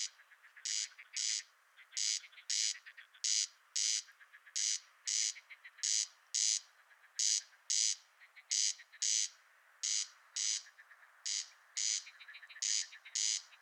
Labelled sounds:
Corn Crake (Crex crex)
- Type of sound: song